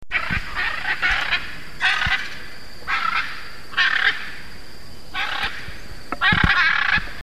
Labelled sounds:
Hyacinth Macaw (Anodorhynchus hyacinthinus)
- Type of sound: call
- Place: Pantanal do Miranda - MS, Brazil
- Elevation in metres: 100
- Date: 2010-05-18 10:23